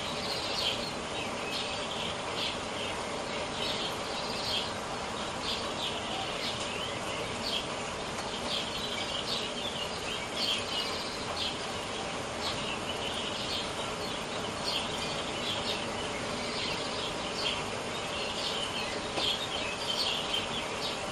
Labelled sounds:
Song Thrush (Turdus philomelos)
- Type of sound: song